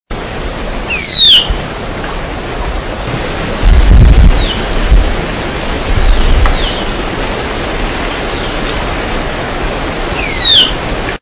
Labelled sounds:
Crimson-hooded Manakin (Pipra aureola)
- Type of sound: call
- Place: Monte Alegre, state of Pará, Brazil
- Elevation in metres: 200
- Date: 2006-09-21 16:00
- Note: white sand forest, in undergrowth